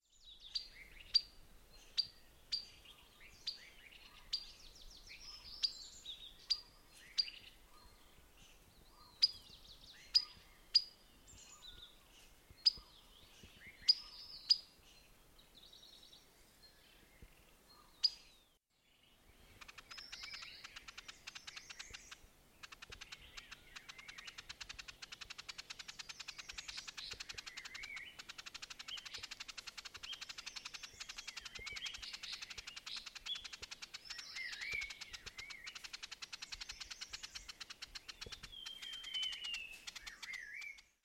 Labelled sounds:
Brown Bush Warbler (Locustella luteoventris)
- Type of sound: call
- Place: Mindat, Chin State, Myanmar
- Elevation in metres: 2000
- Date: 2016-03-30 08:00